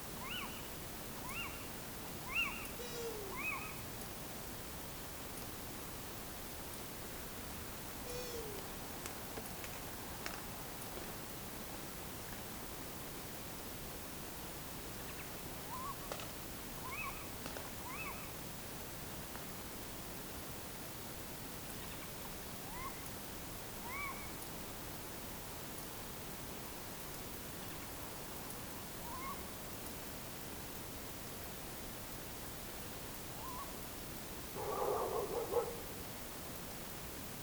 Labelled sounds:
Little Owl (Athene noctua)